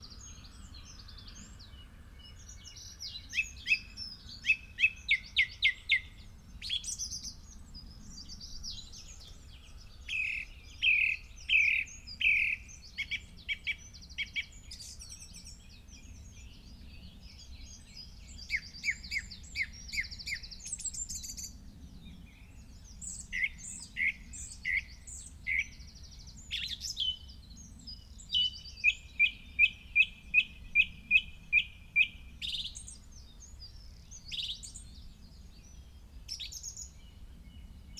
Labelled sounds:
Song Thrush (Turdus philomelos)
- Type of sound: song
- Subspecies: clarkei
- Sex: male
- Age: adult
- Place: Ryedale District (near Helperthorpe), North Yorkshire, England, United Kingdom
- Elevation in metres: 80
- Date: 2024-03-07 06:17
- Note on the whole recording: Song thrush song ... from an unattended time edited extended recording ... background noise